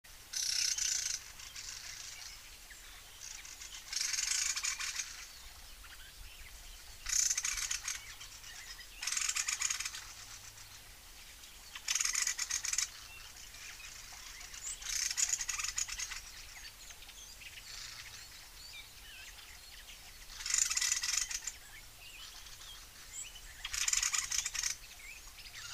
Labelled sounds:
Mistle Thrush (Turdus viscivorus)
- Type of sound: call, flight call
- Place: cortijo los quejigares, sierra de las nieves, málaga, andalucía, Spain
- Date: 2016-02-02